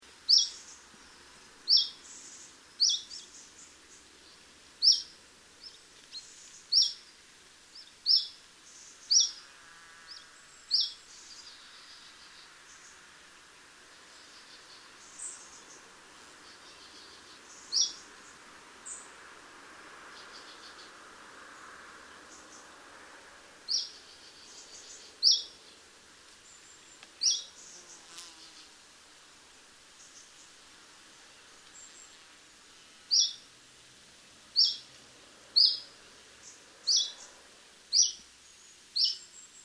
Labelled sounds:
Common Chiffchaff (Phylloscopus collybita)
- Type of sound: call
- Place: Can Massana, PN Montserrat, Catalunya, Spain
- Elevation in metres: 700
- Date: 2016-10-27 13:21